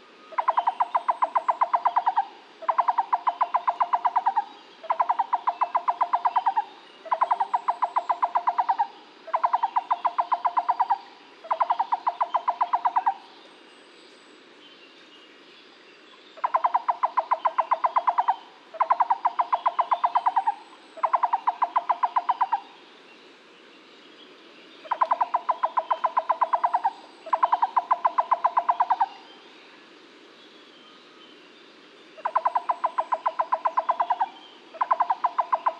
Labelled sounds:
Chinese Barbet (Psilopogon faber)
- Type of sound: song